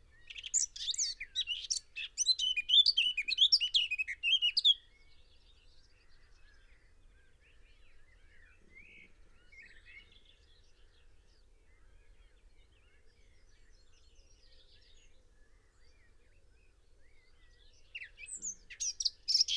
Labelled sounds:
Eurasian Blackcap (Sylvia atricapilla)